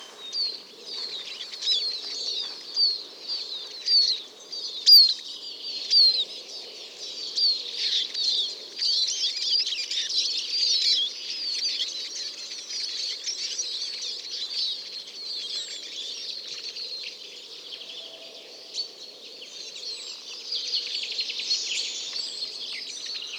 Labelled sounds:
Eurasian Siskin (Spinus spinus)
- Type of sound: flight call, huge flock
- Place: Saint-Léger-en-Yvelines, Yvelines, Île-de-France, France
- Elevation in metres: 130
- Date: 2021-03-07 08:00